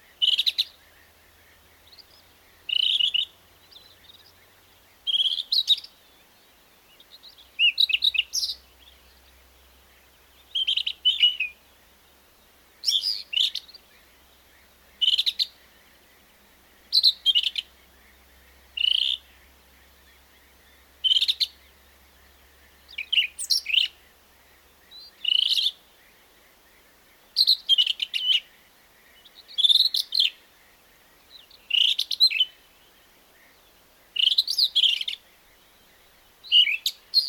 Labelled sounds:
Rufous-tailed Scrub Robin (Cercotrichas galactotes)
- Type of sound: song